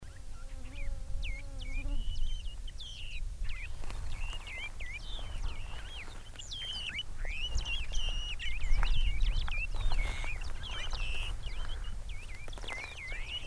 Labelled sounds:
Yellow-rumped Marshbird (Pseudoleistes guirahuro)
- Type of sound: song
- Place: Campo Avalos, Rio Mirinay-cerca Casco Cambai, Monte Caseros, Corrientes, Argentina
- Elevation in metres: 80
- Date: 2010-08-20